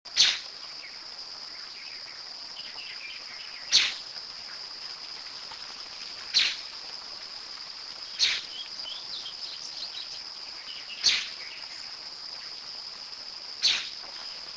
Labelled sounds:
Black-headed Saltator (Saltator atriceps)
- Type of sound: call
- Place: Finca Esperanza Verde, Matagalpa, Nicaragua
- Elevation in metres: 1120
- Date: 2011-08-07 07:00